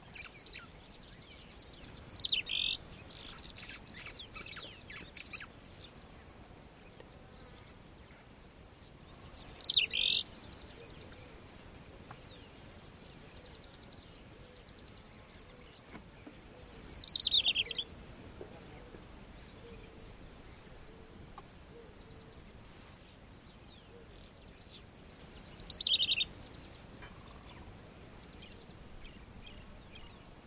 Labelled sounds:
Pink-breasted Lark (Calendulauda poecilosterna)
- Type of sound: song
- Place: Buffalo Springs and Samburu Reserves, Isiolo, Kenya
- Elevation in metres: 850
- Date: 2015-04-04 11:00
- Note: Very common lark singing from tops of small Acacia bushes. Also aerial displaying